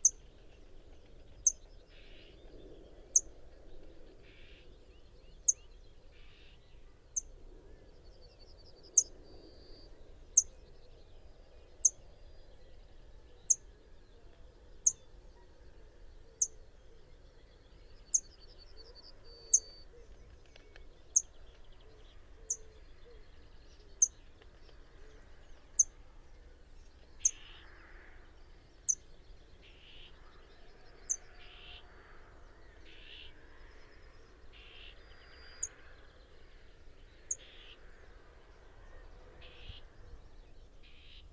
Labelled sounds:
Yellowhammer (Emberiza citrinella)
- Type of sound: call